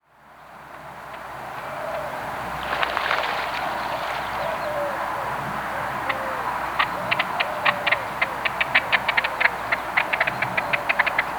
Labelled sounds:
Great Crested Grebe (Podiceps cristatus)
- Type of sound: call
- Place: Viborg, Viborg Municipality, Central Denmark Region, Denmark
- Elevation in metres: 10
- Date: 2023-03-12 11:58